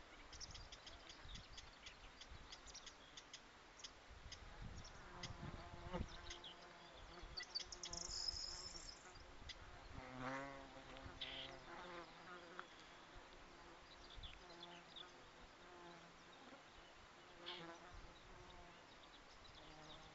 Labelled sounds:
Corn Bunting (Emberiza calandra)
- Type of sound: song